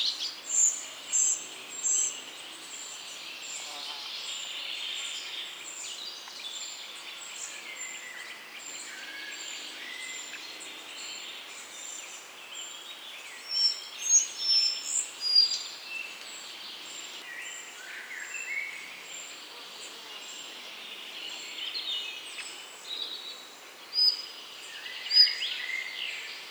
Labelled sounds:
Collared Flycatcher (Ficedula albicollis)
- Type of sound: song